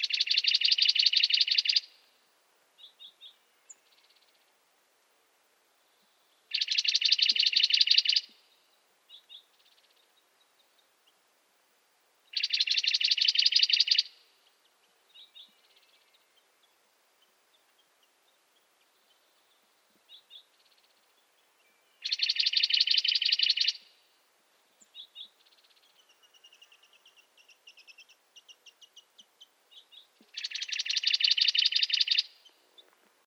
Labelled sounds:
Juniper Titmouse (Baeolophus ridgwayi)
- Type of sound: song